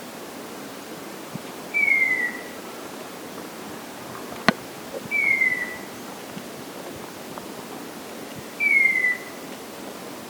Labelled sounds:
Rufous-faced Antpitta (Grallaria erythrotis)
- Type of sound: call